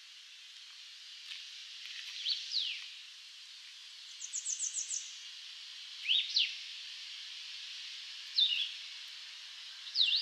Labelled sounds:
Blue-headed Vireo (Vireo solitarius)
- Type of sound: song